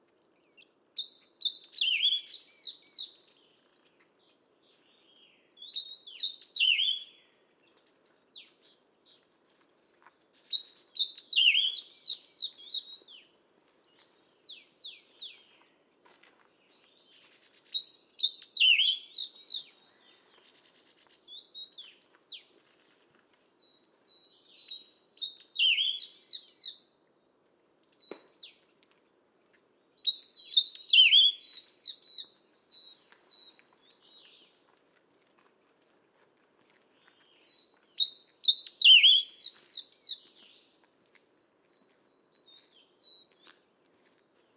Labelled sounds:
Steere's Liocichla (Liocichla steerii)
- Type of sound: duet, song
- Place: Nanheng, Taiwan
- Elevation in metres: 1400
- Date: 2020-05-14 06:00